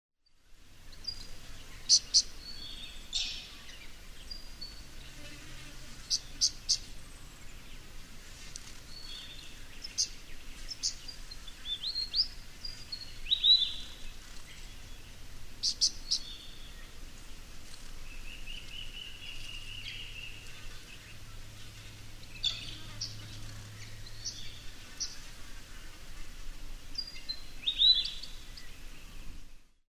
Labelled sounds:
Weebill (Smicrornis brevirostris)
- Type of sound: song and call
- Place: Bendigo area, Victoria, Australia
- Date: 2023-10-29 08:00